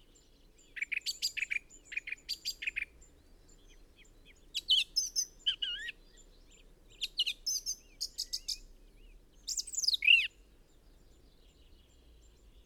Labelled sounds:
Song Thrush (Turdus philomelos)
- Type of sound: song